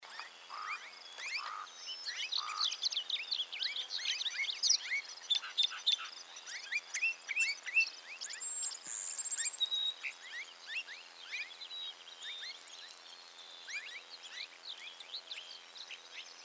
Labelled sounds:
Lark Bunting (Calamospiza melanocorys)
- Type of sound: flight call
- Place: Buenos Aires National Wildlife Refuge, Pima County, Arizona, United States
- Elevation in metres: 1000
- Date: 2011-08-18 06:47